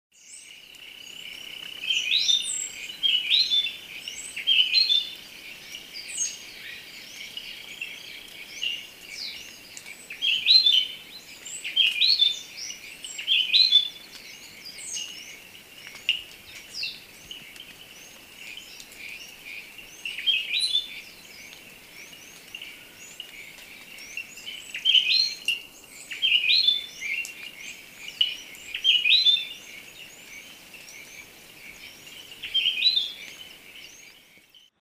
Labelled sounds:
Grey-breasted Wood Wren (Henicorhina leucophrys)
- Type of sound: song
- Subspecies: leucophrys
- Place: Esmeraldas: Cayapachupa, Cordillera de Toisán, Cotacachi-Cayapas Ecological Reserve, Ecuador
- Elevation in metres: 2950